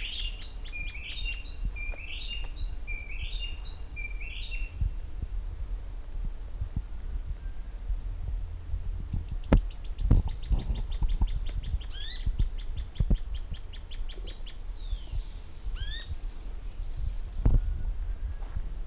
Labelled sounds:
Rufous Spinetail (Synallaxis unirufa)